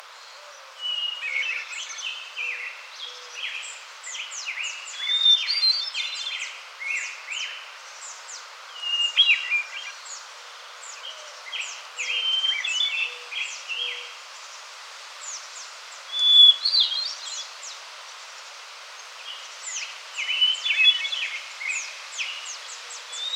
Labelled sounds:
Hermit Thrush (Catharus guttatus)
- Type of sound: begging call, song
- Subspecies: auduboni
- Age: adult
- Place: San Simon, Cochise County, Arizona, United States
- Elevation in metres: 1500
- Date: 2020-06-13 12:05